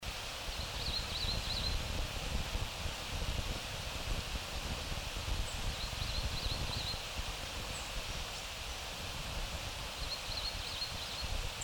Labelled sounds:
Rufous-crowned Greenlet (Hylophilus poicilotis)
- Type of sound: song
- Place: Parque Nacional Itatiaia (Hotel Simon), Rio de Janeiro, Brazil
- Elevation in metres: 1080
- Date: 2004-02-25